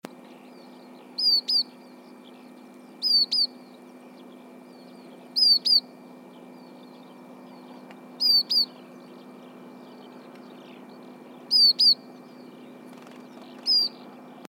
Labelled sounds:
Ground Tit (Pseudopodoces humilis)
- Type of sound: call
- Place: China Sichuan; Ruogai, on the edge of the Tibetan Plateau, China
- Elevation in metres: 3200
- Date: 2012-05-29 16:00